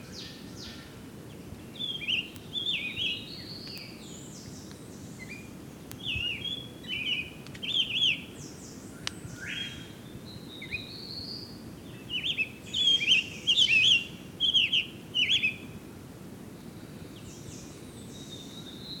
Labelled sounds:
Plumbeous-backed Thrush (Turdus reevei)
- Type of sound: song